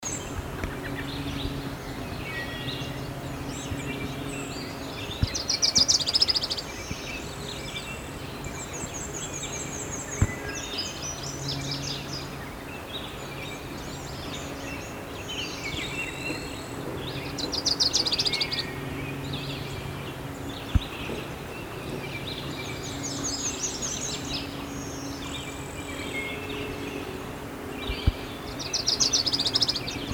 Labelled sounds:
Wilson's Warbler (Cardellina pusilla)
- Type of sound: song
- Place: Trout Brook Valley Conservation Area, Easton, Fairfield County, Connecticut, United States
- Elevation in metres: 100
- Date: 2017-05-17 07:30
- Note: Migrant singing from bush in hardwood forest clearing